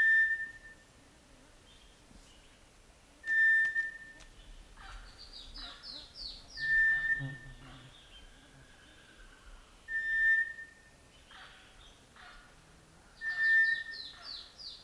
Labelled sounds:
Cinereous Tinamou (Crypturellus cinereus)
- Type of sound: song